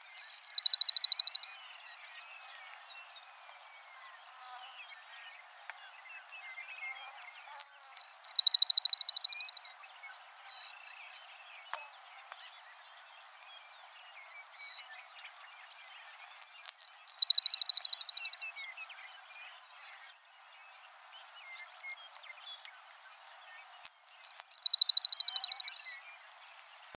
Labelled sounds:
Baird's Sparrow (Centronyx bairdii)
- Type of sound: song